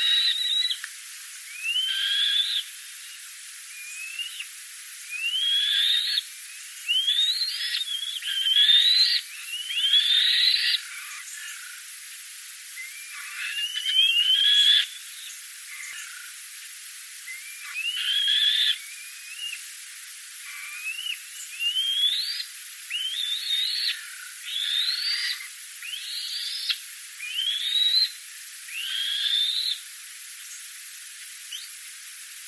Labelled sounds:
Black-winged Kite (Elanus caeruleus)